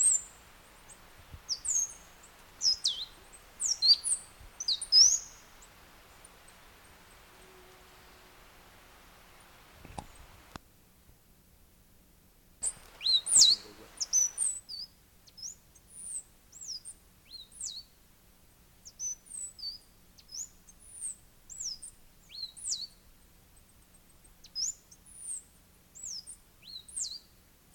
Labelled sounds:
Grey-browed Brushfinch (Arremon assimilis)